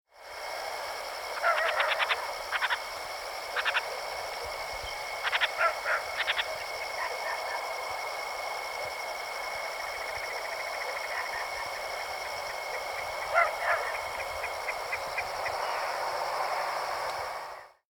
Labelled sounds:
Noble Snipe (Gallinago nobilis)
- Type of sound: call
- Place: Rogitama, Cundinamarca, Colombia
- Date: 2010-01-08 18:30